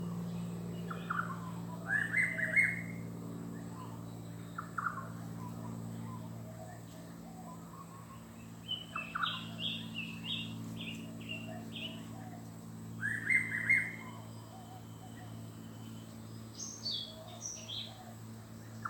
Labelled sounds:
Rainbow Pitta (Pitta iris)
- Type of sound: song
- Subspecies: iris
- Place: Tiwi, City of Darwin, Northern Territory, Australia
- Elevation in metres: 10
- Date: 2023-02-01 07:09